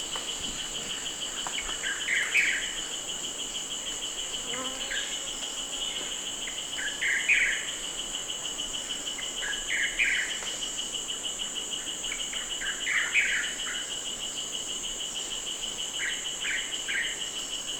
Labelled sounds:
Yellow-bearded Greenbul (Criniger olivaceus)
- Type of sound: song